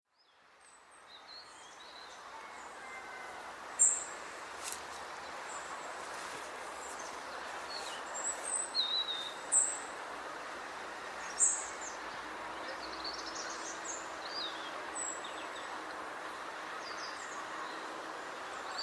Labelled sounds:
European Robin (Erithacus rubecula)
- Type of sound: call, song
- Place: Sítio de Cabanas, São Vicente, Braga, Braga, Portugal
- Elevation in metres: 150
- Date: 2019-10-11 10:59